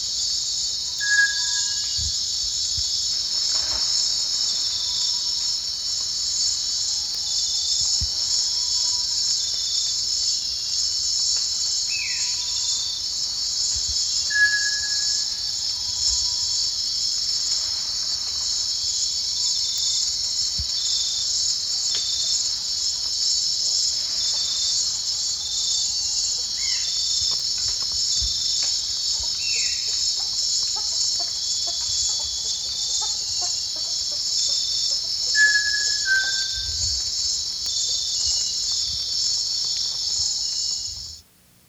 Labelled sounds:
Bartlett's Tinamou (Crypturellus bartletti)
- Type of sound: song